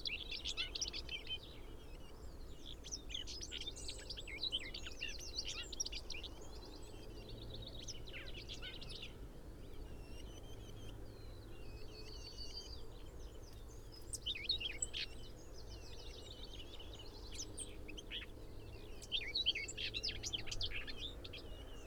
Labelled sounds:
Common Whitethroat (Curruca communis)